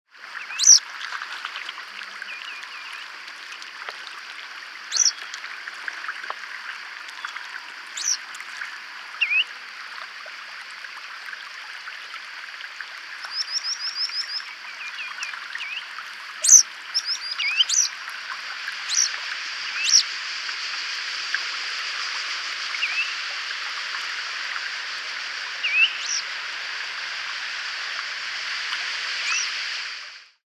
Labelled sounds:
Western Yellow Wagtail (Motacilla flava)
- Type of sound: call, flight call
- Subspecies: feldegg
- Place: Općina Pag, Zadarska županija, Croatia
- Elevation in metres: 110
- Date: 2021-08-18 10:00